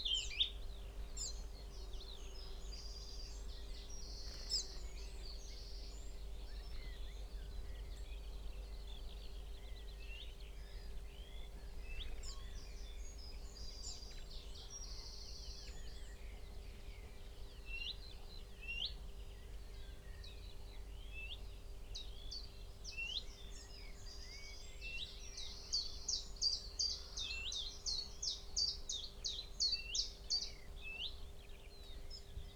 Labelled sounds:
Willow Warbler (Phylloscopus trochilus)